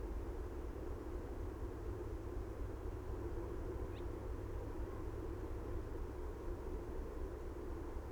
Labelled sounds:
Spotted Crake (Porzana porzana)
- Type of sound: nocturnal flight call
- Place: Blåvand Fuglestation, Denmark
- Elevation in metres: 10
- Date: 2021-04-19 03:39